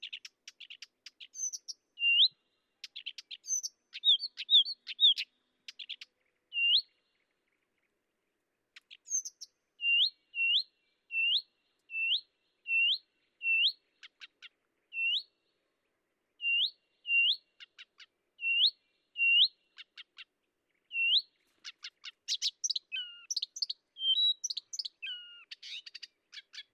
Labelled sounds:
Blyth's Reed Warbler (Acrocephalus dumetorum)
- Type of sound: song